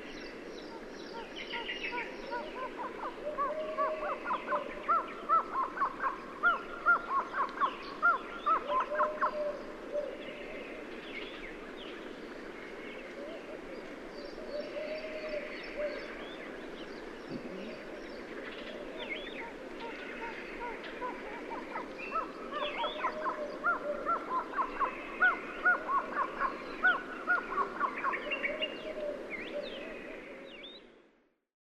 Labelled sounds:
Arabian Partridge (Alectoris melanocephala)